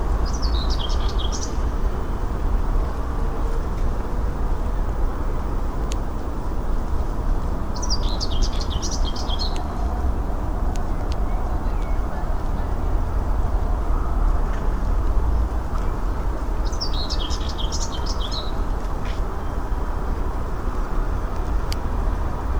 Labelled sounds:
Common Whitethroat (Curruca communis)
- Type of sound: song